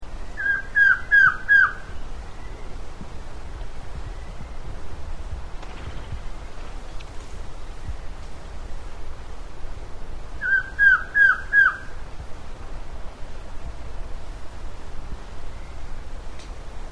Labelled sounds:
Masked Trogon (Trogon personatus)
- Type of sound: Song
- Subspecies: submontanus
- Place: Río Milluni low camp, near Titi Amaya; Inquisivi, La Paz, Bolivia
- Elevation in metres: 3100
- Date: 1993-11-20 6:30
- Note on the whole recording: After some playback